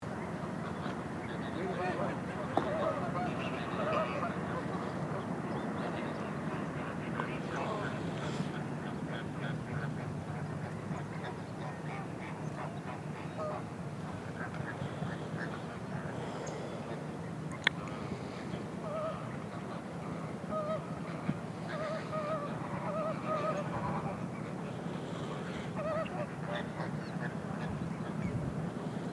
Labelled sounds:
American Flamingo (Phoenicopterus ruber)
- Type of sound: call
- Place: Ciego de Ávila, Cuba
- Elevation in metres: 0
- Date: 2014-12-24 10:20
- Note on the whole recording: Location on map approximate; recorded in lagoon near Playa del Medio on Cayo Guillermo. Many species of waterbird on lagoon with approximately 50 flamingos present. Calls are general calls between birds standing and foraging. Mostly birds walking or standing in water, but some short flights within the lagoon area were seen during observation period. Same birds as in XXXX. Recording filtered in attempt to remove very high and low frequency background noise (primarily sea and wind noise)